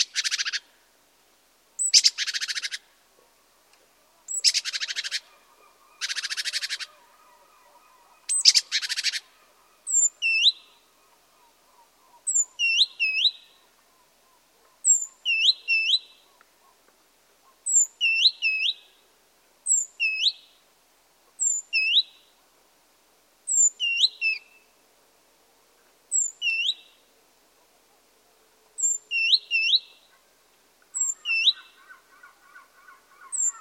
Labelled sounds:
Great Tit (Parus major)